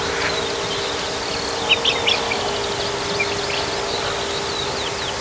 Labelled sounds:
Japanese Quail (Coturnix japonica)
- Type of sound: flight call, nocturnal flight call
- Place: Kabansky District, Buryatiya Republits, Russian Federation
- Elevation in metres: 460
- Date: 2019-06-22 05:00